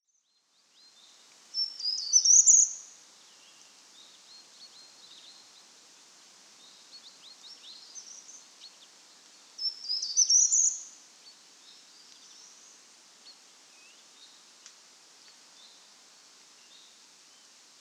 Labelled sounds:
Short-toed Treecreeper (Certhia brachydactyla)
- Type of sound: song
- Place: Sierra de Cazorla Comarca (near Cazorla), Jaén, Andalucía, Spain
- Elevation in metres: 1400
- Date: 2018-04-18 08:00